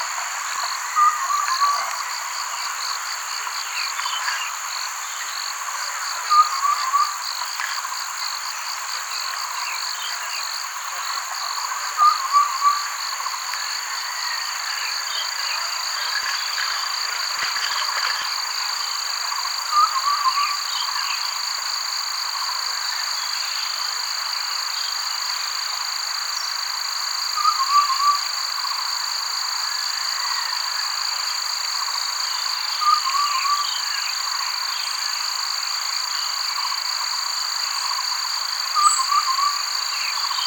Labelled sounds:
Streak-breasted Scimitar Babbler (Pomatorhinus ruficollis)
- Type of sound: call, song
- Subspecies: nigrostellatus
- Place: Jianfengling, Hainan, China
- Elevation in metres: 850
- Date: 2018-12-02 10:30
- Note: 5-note strophes. I am having difficulty telling apart the calls of the two local Scimitar-Babblers (Streak-breasted and Large), but judging by the sound quality, I think this one should be Streak-breasted. Please let me know, if you think otherwise